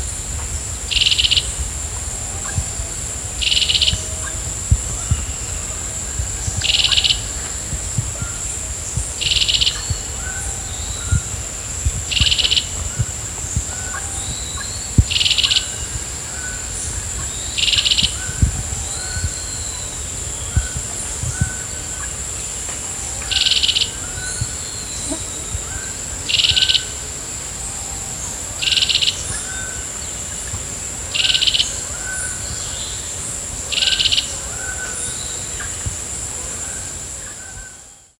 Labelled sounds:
Fulvous-vented Euphonia (Euphonia fulvicrissa)
- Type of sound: call